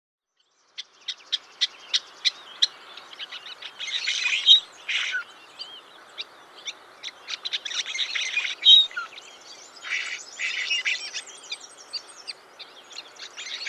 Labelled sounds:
Cape Sugarbird (Promerops cafer)
- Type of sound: song
- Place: Kirstenbosch Botanical Garden, Cape Town, Western Cape, South Africa
- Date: 2017-10-02 09:30